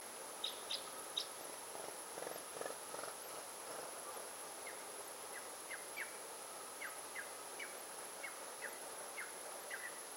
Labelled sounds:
Red Crossbill (Loxia curvirostra)
- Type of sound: call, flight call
- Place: Hansmyra, Straumsbukta, Norway
- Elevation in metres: 90
- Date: 2019-08-24 09:30
- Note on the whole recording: Zoom H6 Telinga Pro-X overnight 48 hour recording, uncertain ID on this Crossbill. Possible two-barred?